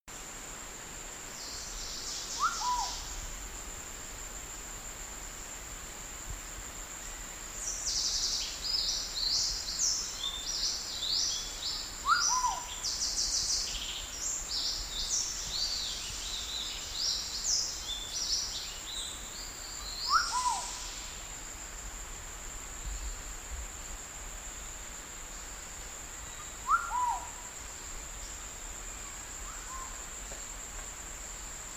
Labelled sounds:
Sao Tome Oriole (Oriolus crassirostris)
- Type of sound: song
- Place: Monte Carmo, Sao Tome
- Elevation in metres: 130
- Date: 2016-08-11 10:00